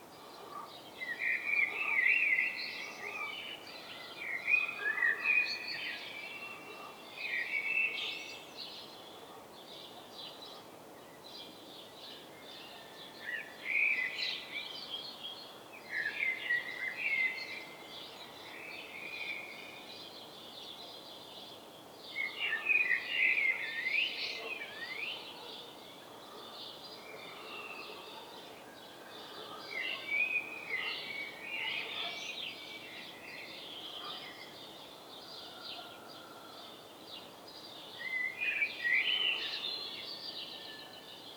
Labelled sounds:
Common Blackbird (Turdus merula)
- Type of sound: song